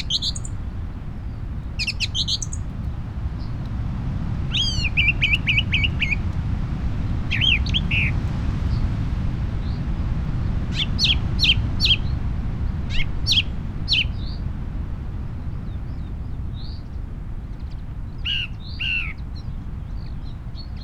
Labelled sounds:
Song Thrush (Turdus philomelos)
- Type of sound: song